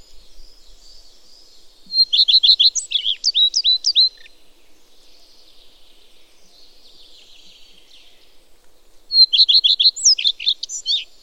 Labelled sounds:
Common Redstart (Phoenicurus phoenicurus)
- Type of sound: song